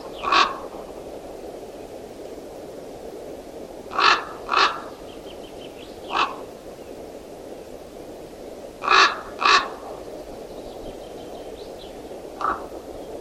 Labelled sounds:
Northern Raven (Corvus corax)
- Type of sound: call